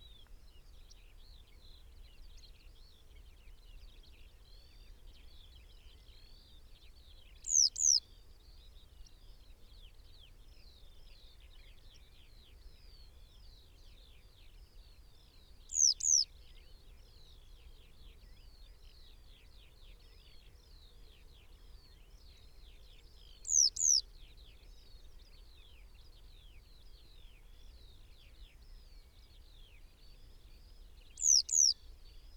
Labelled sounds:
Western Yellow Wagtail (Motacilla flava)